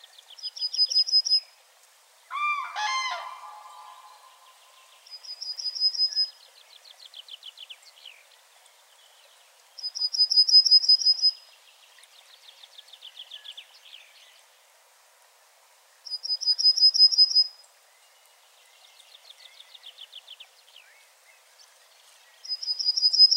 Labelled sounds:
Common Crane (Grus grus)
- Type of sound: call